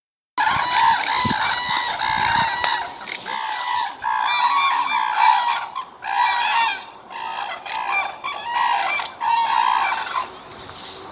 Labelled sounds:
Red-crowned Crane (Grus japonensis)
- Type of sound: call
- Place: Tsurui, Hokkaido, Japan
- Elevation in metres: 40
- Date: 2018-02-17 10:30
- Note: Group of c. 150 birds at a feeding site. A much shorter cut at the same site and same time as XC409607